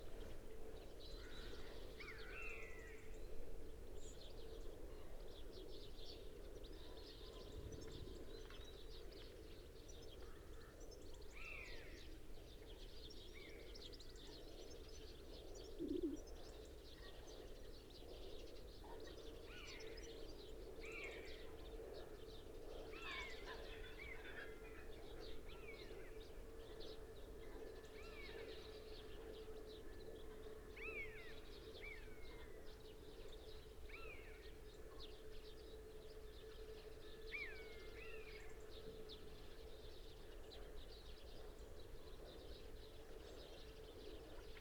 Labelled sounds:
Common Buzzard (Buteo buteo)
- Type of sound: call, flight call
- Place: Ryedale district (near West Lutton), North Yorkshire, England, United Kingdom
- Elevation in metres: 100
- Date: 2020-11-22 08:39